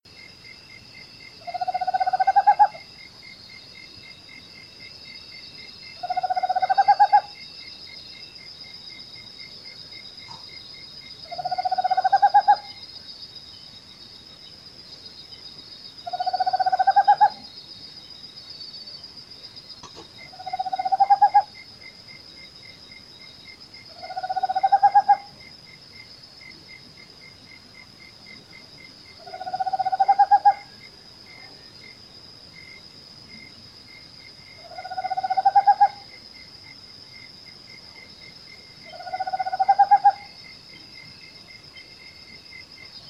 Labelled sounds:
Tropical Screech Owl (Megascops choliba)
- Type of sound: song
- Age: adult
- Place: Centro de Desenvolvimento Sustentável Guaçu-Virá, Castelo, Espírito Santo, Brazil
- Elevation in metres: 1100
- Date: 2017-09-29 19:00